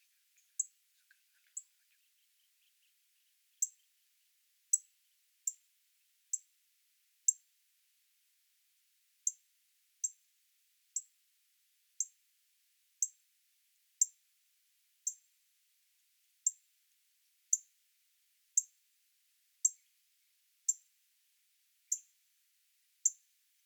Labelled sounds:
Northern Cardinal (Cardinalis cardinalis)
- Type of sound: call
- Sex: male
- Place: Minas Mordor, Sinaloa, Mexico
- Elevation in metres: 50
- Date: 2020-03-14 08:30